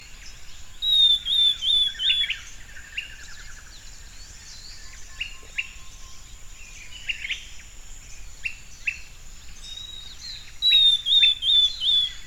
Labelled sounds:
Chestnut-crowned Becard (Pachyramphus castaneus)
- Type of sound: song
- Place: Canoabo area, Carabobo, Venezuela
- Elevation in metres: 200
- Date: 1997-12-23 09:00
- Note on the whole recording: ID certainty 100%. (Archiv. tape 63 side B track 17 seq. B)